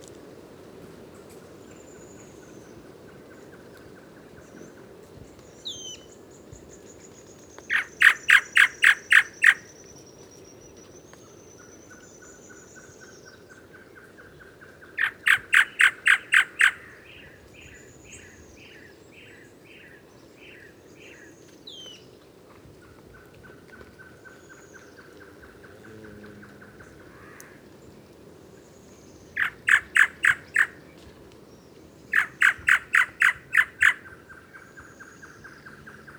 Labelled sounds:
Great Antshrike (Taraba major)
- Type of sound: call